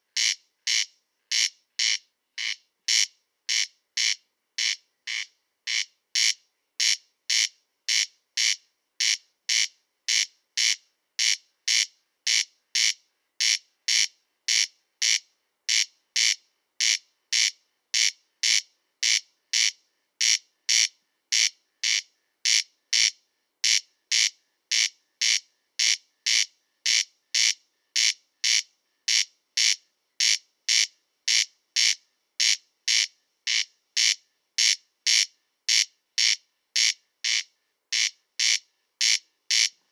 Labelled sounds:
Corn Crake (Crex crex)
- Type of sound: song